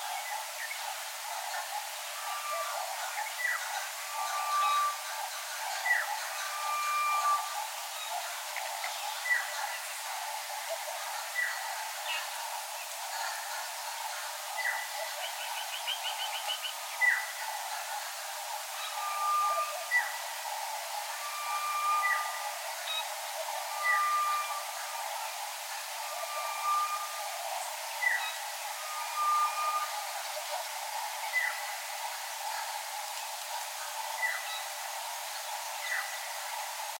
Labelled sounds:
Grey-headed Bushshrike (Malaconotus blanchoti)
- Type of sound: call